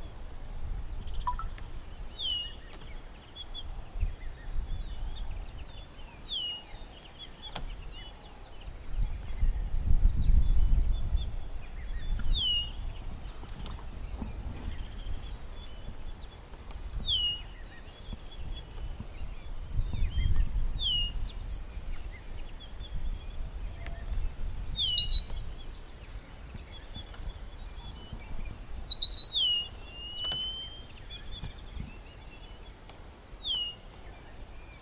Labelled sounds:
Rufous-naped Lark (Mirafra africana)
- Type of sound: call